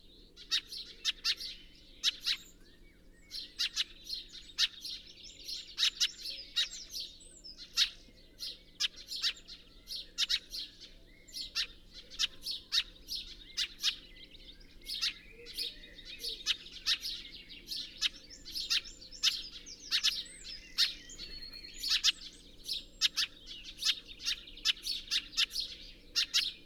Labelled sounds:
Eurasian Tree Sparrow (Passer montanus)
- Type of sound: call
- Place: Ryedale District (near Helperthorpe), North Yorkshire, England, United Kingdom
- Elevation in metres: 80
- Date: 2013-05-28 04:56